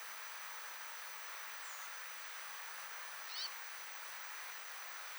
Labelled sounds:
Fieldfare (Turdus pilaris)
- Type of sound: nocturnal flight call
- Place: Plaça Vila VNG - Catalunya, Spain
- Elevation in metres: 20
- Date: 2022-12-18 02:40